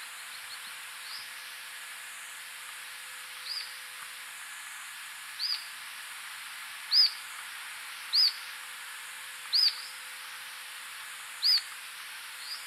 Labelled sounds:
Rough-legged Tyrannulet (Phyllomyias burmeisteri)